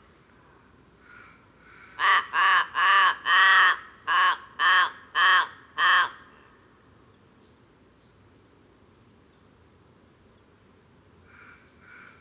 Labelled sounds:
Forest Raven (Corvus tasmanicus)
- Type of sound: call